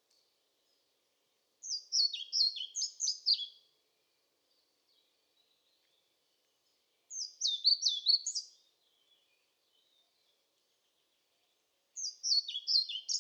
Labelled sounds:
European Pied Flycatcher (Ficedula hypoleuca)
- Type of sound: song